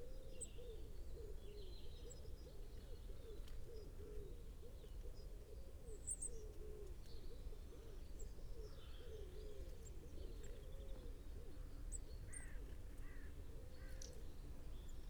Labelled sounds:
Eurasian Blue Tit (Cyanistes caeruleus)